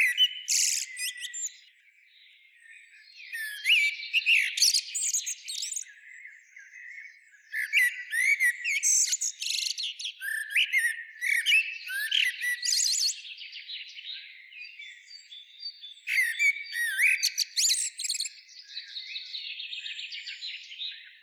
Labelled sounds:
Common Blackbird (Turdus merula)
- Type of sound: song